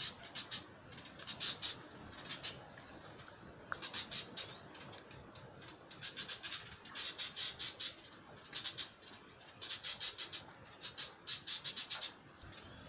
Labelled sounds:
Bay Wren (Cantorchilus nigricapillus)